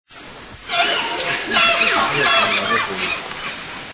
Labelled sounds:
Horned Screamer (Anhima cornuta)
- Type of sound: song
- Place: Puesto Limonal, Parque Nacional Manu, Madre de Dios, Peru
- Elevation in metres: 650
- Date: 2006-09-22